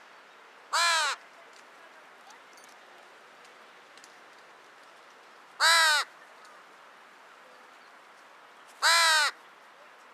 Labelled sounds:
Carrion Crow (Corvus corone)
- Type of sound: begging call, call
- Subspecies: corone
- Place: Jardin des Plantes, Paris, Paris, Île-de-France, France
- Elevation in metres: 40
- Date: 2019-03-16 12:00
- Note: Bird with a broken wing (dubbed 'Vic' by the recordist) giving intermittent caws amongst a roost collectively begging for food in a public park. It was being bullied by other birds and looked like it was cawing both to catch the feeder's attention and to express frustration. Distance: <3m Equipment: Sennheiser ME66/K6, Rycote Windjammer, Tascam DR-05